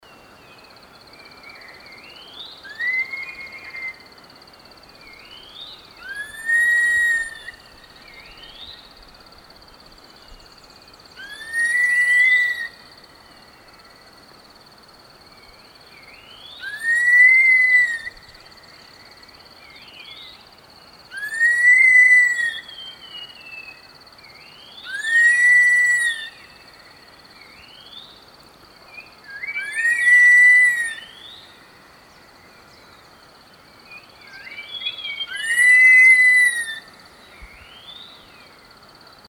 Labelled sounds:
Blue-winged Laughingthrush (Trochalopteron squamatum)
- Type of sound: call
- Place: Khonoma Nature Conservation and Trangopan Sanctuary, Khonoma, Kohima, Nagaland, India
- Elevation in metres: 2000
- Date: 2017-04-20 07:30